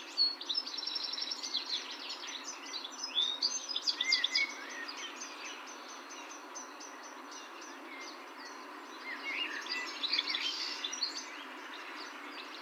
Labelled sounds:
European Goldfinch (Carduelis carduelis)